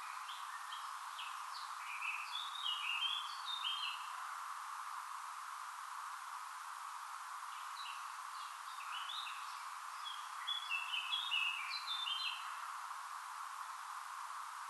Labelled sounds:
Eurasian Blackcap (Sylvia atricapilla)
- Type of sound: song